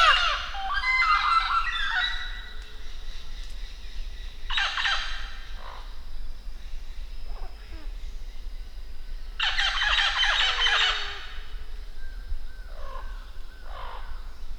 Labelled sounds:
Southern Mealy Amazon (Amazona farinosa)
- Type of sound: song